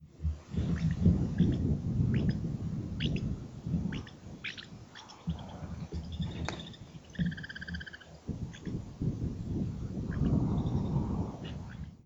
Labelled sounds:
Biddulph's Ground Jay (Podoces biddulphi)
- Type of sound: call
- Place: Just outside Jinlucun, Bayinguoleng Mengguzizhizhou, Xinjiang Weiwuerzizhiqu, China
- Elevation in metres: 850
- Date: 2011-05-10 08:30